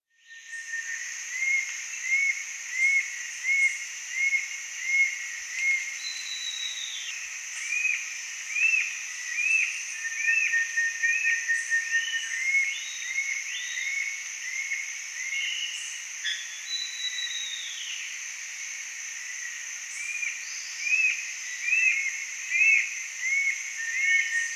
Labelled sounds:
Sclater's Antwren (Myrmotherula sclateri)
- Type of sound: song
- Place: Pantiacolla Lodge, Madre de Dios, Peru
- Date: 2009-07-28 10:00
- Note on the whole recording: ID certainty 100%. (Archiv. tape 545 side A track 152 seq. A)